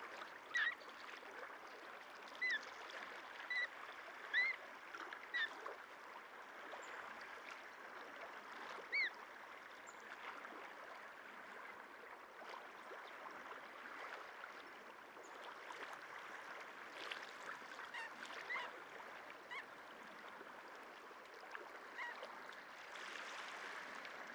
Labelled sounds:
Bar-tailed Godwit (Limosa lapponica)
- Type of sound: call